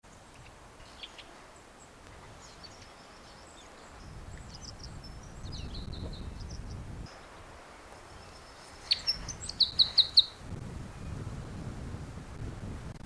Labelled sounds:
Red Crossbill (Loxia curvirostra)
- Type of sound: call, song
- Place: Clingman's Dome, Great Smoky Mountains National Park, North Carolina, United States
- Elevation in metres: 2000
- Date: 2013-06-12 08:00